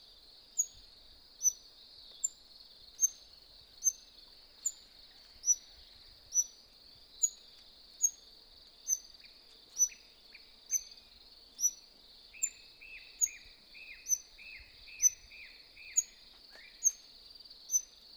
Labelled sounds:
Blue-throated Mountaingem (Lampornis clemenciae)
- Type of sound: song